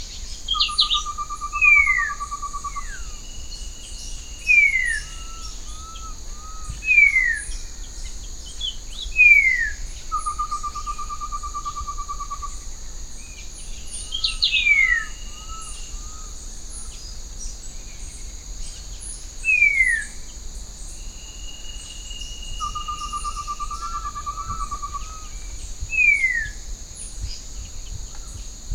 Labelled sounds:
Slaty-capped Shrike-Vireo (Vireolanius leucotis)
- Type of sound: song
- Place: Tapirapé Aquirí National Forest, Brazil
- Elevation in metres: 220
- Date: 2021-08-06 08:00